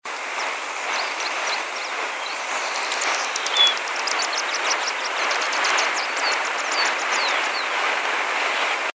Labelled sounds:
Black-breasted Hillstar (Oreotrochilus melanogaster)
- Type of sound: flight call
- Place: Huarochirí Province, Lima, Peru
- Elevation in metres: 3100
- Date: 2007-05-21 07:30
- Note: Natural chase calls in flight between two males (one of which had been flycatching and foraging at flowers prior and perching on top of shrubs) in arid temperate scrub